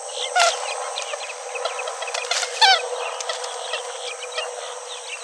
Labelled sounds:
Purple Gallinule (Porphyrio martinica)
- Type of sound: song
- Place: Loxahatchee National Wildlife Refuge, Florida, United States
- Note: rhythmic nasal honking